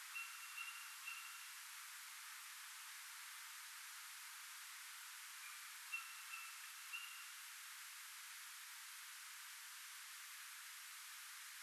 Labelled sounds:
Northern Goshawk (Accipiter gentilis)
- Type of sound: call